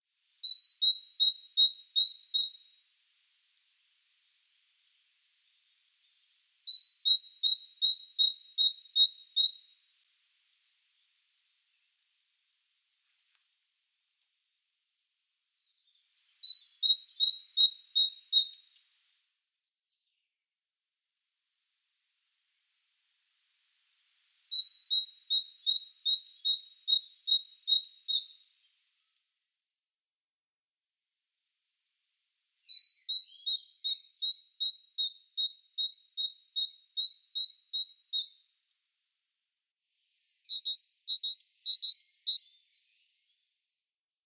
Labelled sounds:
Great Tit (Parus major)
- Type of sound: song
- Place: Pinneberg (near Elmshorn), Schleswig-Holstein, Germany
- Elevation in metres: 10
- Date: 2016-04-12 09:00